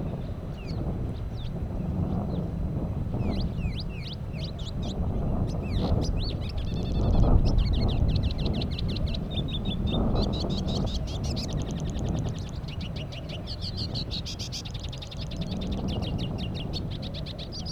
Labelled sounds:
Ethiopian Swallow (Hirundo aethiopica)